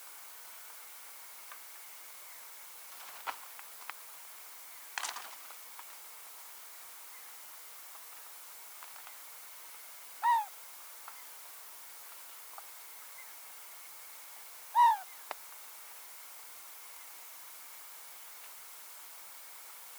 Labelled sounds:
Long-whiskered Owlet (Xenoglaux loweryi)
- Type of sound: song